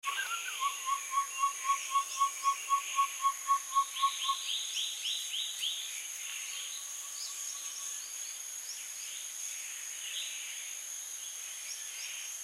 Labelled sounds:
Black-throated Babbler (Stachyris nigricollis)
- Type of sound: call, song
- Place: alter Trail, near Kuala Tahan, Jerantut District, Pahang, Malaysia
- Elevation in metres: 110
- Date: 2005-03-02 09:27